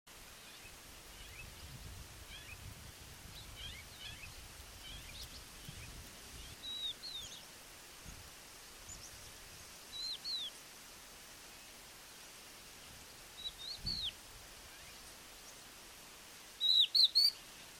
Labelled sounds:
Crested Lark (Galerida cristata)
- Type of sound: call, flight call
- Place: arroyo algarbe, hinojos, huelva, andalucía, Spain
- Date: 2015-12-10